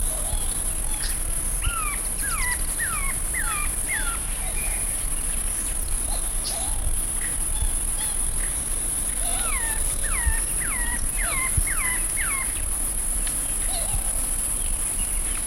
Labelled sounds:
Black-crested Antshrike (Sakesphorus canadensis)
- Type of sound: call
- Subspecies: trinitatis
- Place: Castillos de Guayana area, Delta Amac, Venezuela
- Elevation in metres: 0
- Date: 1994-10-21 10:00
- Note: ID certainty 100%. (Archiv. tape 14 side B track 18 seq. A)